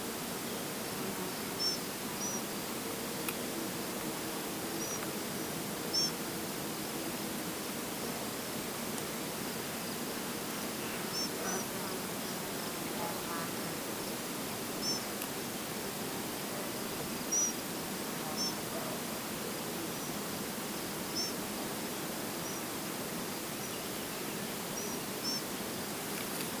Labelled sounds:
Dunnock (Prunella modularis)
- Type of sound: call
- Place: La Jacetania (near Borau), Huesca, Aragón, Spain
- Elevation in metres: 1900
- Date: 2020-07-18 21:30